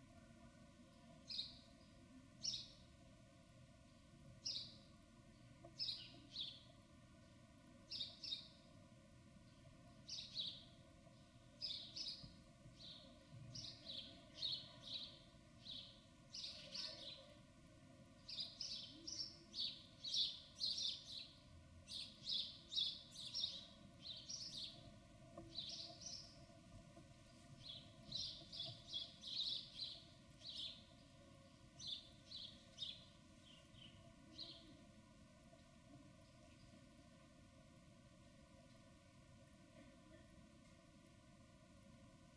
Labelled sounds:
House Sparrow (Passer domesticus)